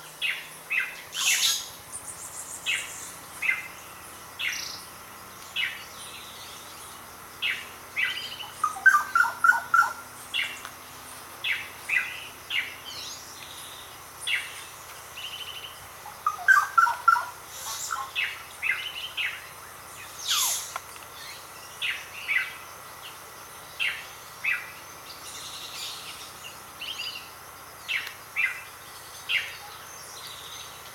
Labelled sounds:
Yellow-rumped Cacique (Cacicus cela)